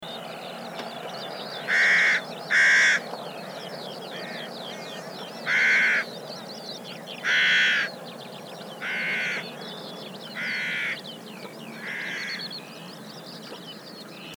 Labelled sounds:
Rook (Corvus frugilegus)
- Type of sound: call
- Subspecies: pastinator
- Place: Inner Mongolia, nr Tumuji Town, China
- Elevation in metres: 130
- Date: 2012-07-09 11:00
- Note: About 50-80 individuals scattered amongst several fields, along with a few Eastern Carrion Crows